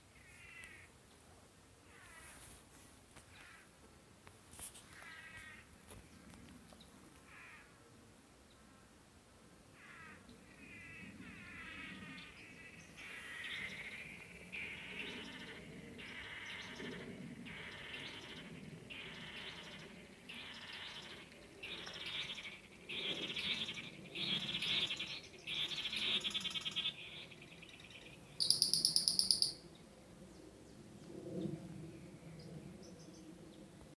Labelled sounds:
Blue Manakin (Chiroxiphia caudata)
- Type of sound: Dança
- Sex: male
- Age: adult
- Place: Três Corações, State of Minas Gerais, Brazil
- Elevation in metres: 900
- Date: 2023-08-20 09:30
- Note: Registro do momento que tentam conquistar a fêmea. Mata secundária, ótimo estado de conservação